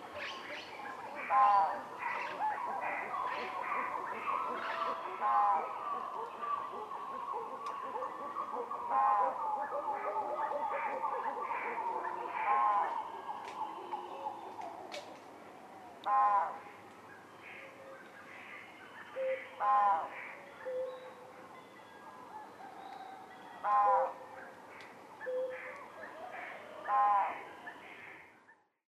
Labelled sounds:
Broad-billed Motmot (Electron platyrhynchum)
- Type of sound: song